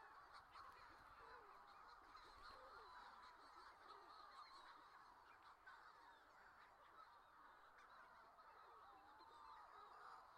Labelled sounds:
Manx Shearwater (Puffinus puffinus)